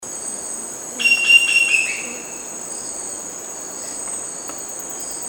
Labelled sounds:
Cinnamon Woodpecker (Celeus loricatus)
- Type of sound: song
- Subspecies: loricatus
- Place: Reserva Ecologica Cotacachi-Cayapas, Esmeraldas, Ecuador
- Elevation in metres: 280
- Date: 2007-04-01 13:24
- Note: A hard bird to record as it calls infrequently. I got this one by accident while trying to record something else!